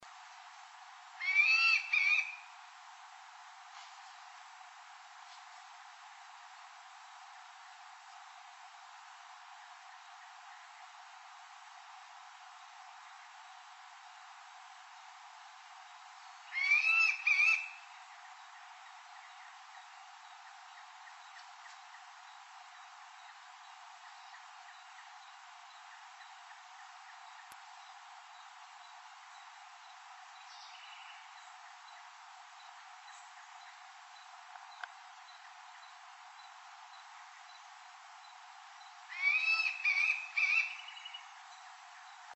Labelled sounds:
White-tailed Hawk (Geranoaetus albicaudatus)
- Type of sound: alarm call
- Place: Mata do Matão, Fazenda Pindoba, Campo Alegre, Alagoas., Brazil
- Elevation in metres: 160
- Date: 2007-07-21 11:00